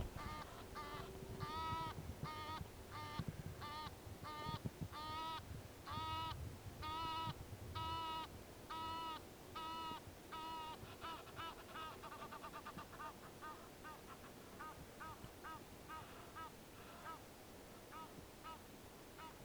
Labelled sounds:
Egyptian Goose (Alopochen aegyptiaca)
- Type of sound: flight call
- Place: Gmina Kamieniec Ząbkowicki (near Pilce), Ząbkowice Śląskie County, Lower Silesian Voivodeship, Poland
- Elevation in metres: 240
- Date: 2022-12-17 10:25